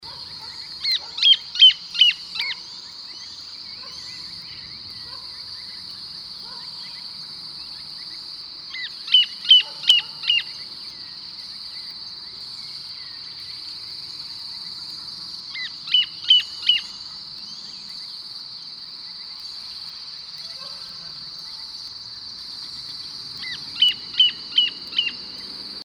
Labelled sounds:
Orange-breasted Thornbird (Phacellodomus ferrugineigula)
- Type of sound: call
- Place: Arujá, São Paulo, Brazil
- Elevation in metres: 850
- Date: 2001-10-12 07:23